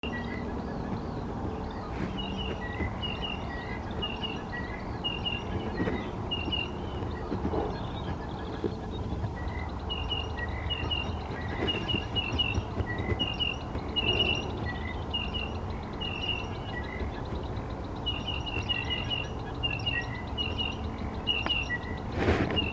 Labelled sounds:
Blue Jay (Cyanocitta cristata)
- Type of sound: call
- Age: adult
- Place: Kingfisher Point Natural Area (near Fort Collins), Larimer County, Colorado, United States
- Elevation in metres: 1500
- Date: 2020-05-07 08:00
- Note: Riparian Cottonwood/ Box Elder woodland. Group of at least 8 birds all calling from tree top